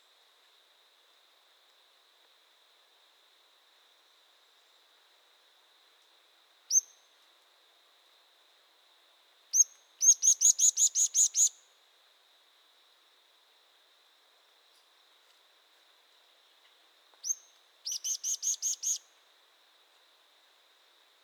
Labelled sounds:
Yellow-olive Flatbill (Tolmomyias sulphurescens)
- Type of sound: call?